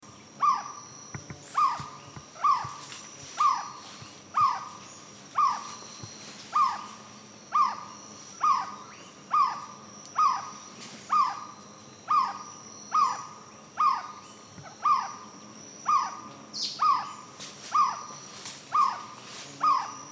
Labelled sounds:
Glittering Kingfisher (Caridonax fulgidus)
- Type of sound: song
- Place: Kisol, Flores, Indonesia
- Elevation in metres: 160
- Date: 2012-08-13 09:00
- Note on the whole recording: Calling briefly at dawn - two birds dueting on the second half of this track. Not the full song, some initial notes missing